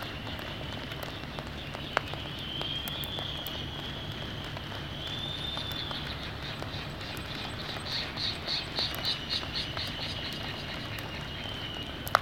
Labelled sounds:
Laysan Albatross (Phoebastria immutabilis)